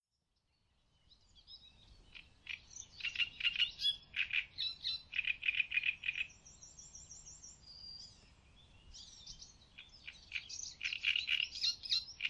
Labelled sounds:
Great Reed Warbler (Acrocephalus arundinaceus)
- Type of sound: song
- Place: Gmina Kłaj (near Dąbrowa), Powiat wielicki, małopolskie, Poland
- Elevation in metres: 190
- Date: 2020-05-15 06:00